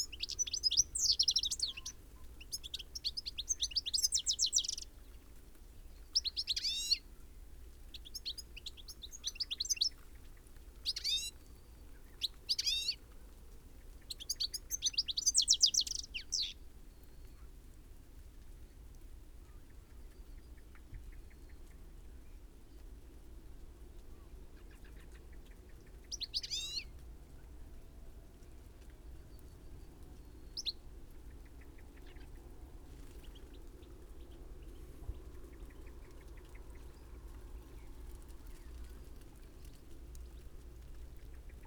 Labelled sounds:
European Goldfinch (Carduelis carduelis)
- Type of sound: song